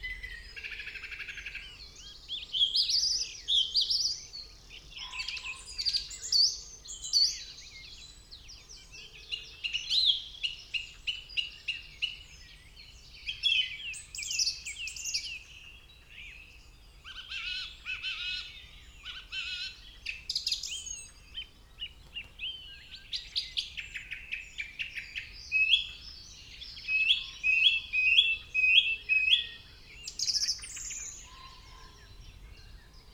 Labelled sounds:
Song Thrush (Turdus philomelos)
- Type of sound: song